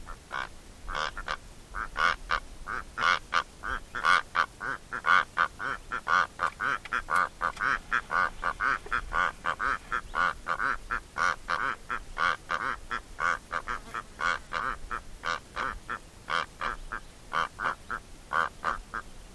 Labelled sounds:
Karoo Korhaan (Eupodotis vigorsii)
- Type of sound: duet
- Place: Ubuntu Local Municipality (near Deelfontein), Bo-Karoo, Northern Cape, South Africa
- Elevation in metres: 1300
- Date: 2021-03-19 07:30